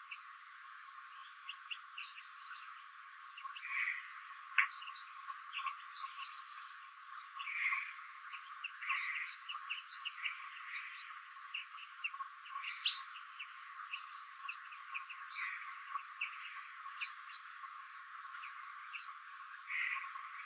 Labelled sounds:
Hawfinch (Coccothraustes coccothraustes)